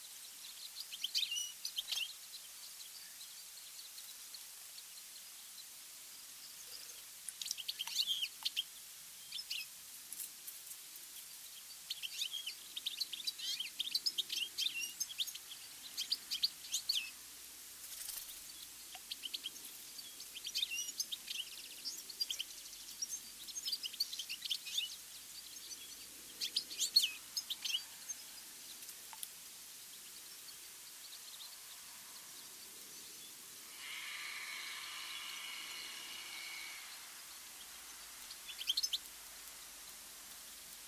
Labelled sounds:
European Goldfinch (Carduelis carduelis)